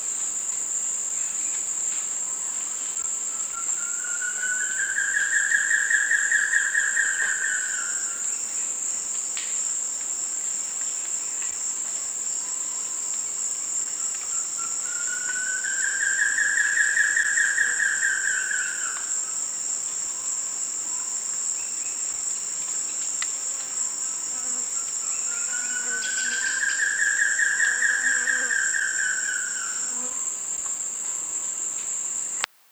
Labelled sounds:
Buff-throated Woodcreeper (Xiphorhynchus guttatus)
- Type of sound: song